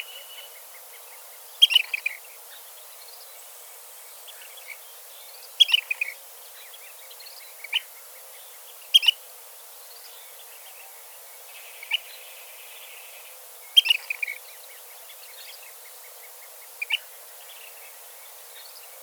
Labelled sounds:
Ash-throated Flycatcher (Myiarchus cinerascens)
- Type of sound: song